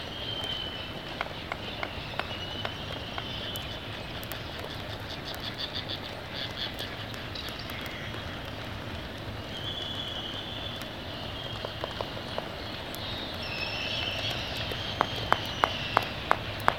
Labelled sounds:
Laysan Albatross (Phoebastria immutabilis)